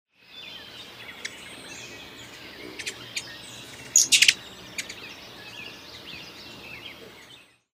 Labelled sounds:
Ruby-throated Hummingbird (Archilochus colubris)
- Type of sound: flight call
- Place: Wyalusing State Park, Wisconsin, United States
- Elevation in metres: 340
- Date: 2011-05-20 06:59
- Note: at hummingbird feeder